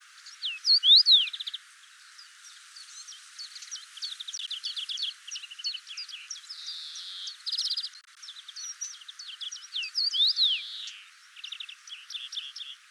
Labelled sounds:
Common Rosefinch (Carpodacus erythrinus)
- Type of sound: song
- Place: Katwijk aan Zee, Katwijk, Zuid-Holland, Netherlands
- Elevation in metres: 0
- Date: 2015-06-21 12:17